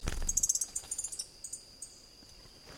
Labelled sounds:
Three-striped Warbler (Basileuterus tristriatus)
- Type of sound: flight call
- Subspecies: sanlucasensis
- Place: Santa Cecilia, Serrania de San Lucas, Colombia
- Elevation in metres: 1550
- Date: 2010-01-09 07:00
- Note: Flight calls of a bird released from mist netting